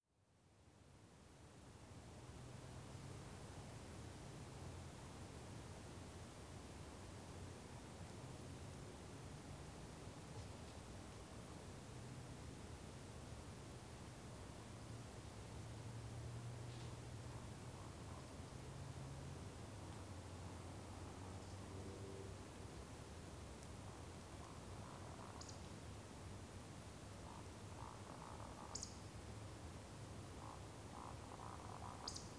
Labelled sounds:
Eurasian Woodcock (Scolopax rusticola)
- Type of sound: song
- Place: Naturpark Stromberg-Heuchelberg, Baden-Württemberg, Germany
- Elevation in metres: 300
- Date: 2021-05-23 22:12